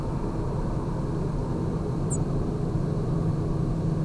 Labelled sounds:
Savannah Sparrow (Passerculus sandwichensis)
- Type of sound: nocturnal flight call
- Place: Township Of Cavan Monaghan (near Millbrook), Peterborough County, Ontario, Canada
- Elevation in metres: 260
- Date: 2022-09-02 06:00
- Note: Millbrook NFC Station